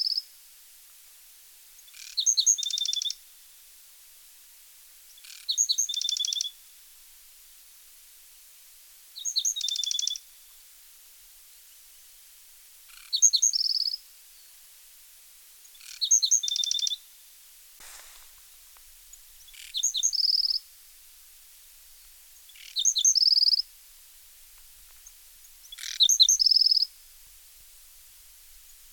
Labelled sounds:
Black-throated Sparrow (Amphispiza bilineata)
- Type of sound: song